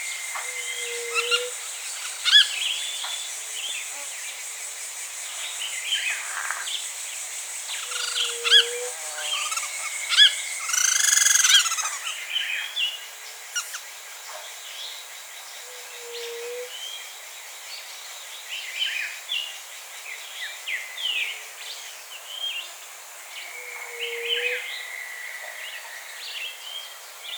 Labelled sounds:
Apical Flycatcher (Myiarchus apicalis)
- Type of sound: call
- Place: Mana Dulce, Cundinamarca, Colombia
- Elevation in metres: 380
- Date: 2020-03-29 13:30
- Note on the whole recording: natural vocalization of a pair, same as XC539825